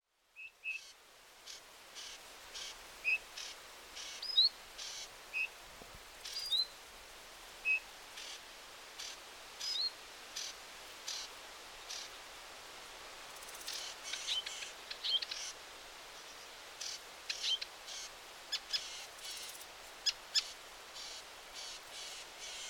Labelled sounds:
Blyth's Reed Warbler (Acrocephalus dumetorum)
- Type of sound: begging call, song
- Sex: male
- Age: adult, juvenile
- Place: Shchuchinskiy, Burabay District, Akmola Province, Kazakhstan
- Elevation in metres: 400
- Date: 2022-07-10 11:30
- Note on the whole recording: Mixture of begging juvenile calls and song, some rather strong and loud, from male that was feeding that juvenile. High pass filter at 1000Hz/6db applied. In willows in reed-filled depression surrounded by dry pine forest on edge of large lake. Same birds are featured in recordings XC747730, XC747732, XC747733 and XC747734